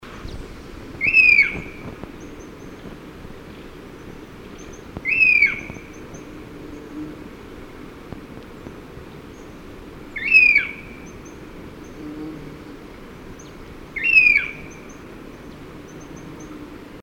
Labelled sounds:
Ocellated Tapaculo (Acropternis orthonyx)
- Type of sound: song
- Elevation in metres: 2100
- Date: 1991-09-25 07:00